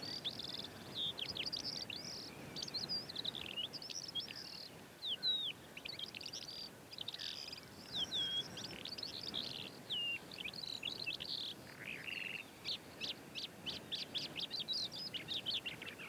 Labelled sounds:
Calandra Lark (Melanocorypha calandra)